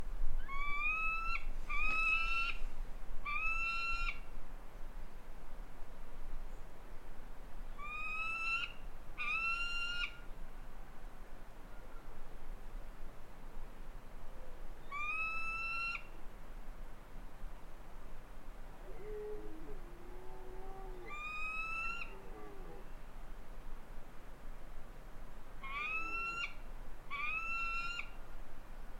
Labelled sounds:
Peregrine Falcon (Falco peregrinus)
- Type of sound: call
- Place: Gmina Szczawnica (near Szczawnica), nowotarski, małopolskie, Poland
- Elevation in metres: 550
- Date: 2018-09-20 06:00